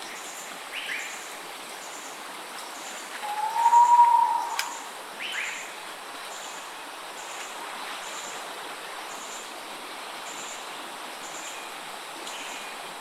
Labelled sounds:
Coral-billed Ground Cuckoo (Carpococcyx renauldi)
- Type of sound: song